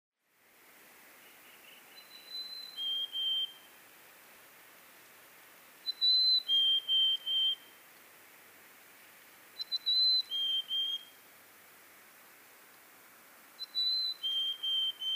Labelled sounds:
Mountain Chickadee (Poecile gambeli)
- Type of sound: call, song
- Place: Sandia Crest, Bernalillo County, New Mexico, United States
- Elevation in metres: 3300
- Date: 2012-03-29 09:51